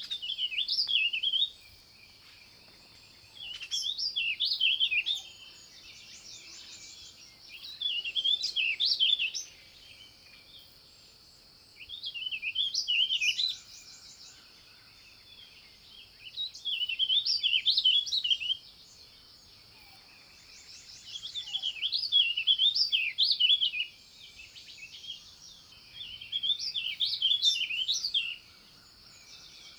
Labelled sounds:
Warbling Vireo (Vireo gilvus)
- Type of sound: song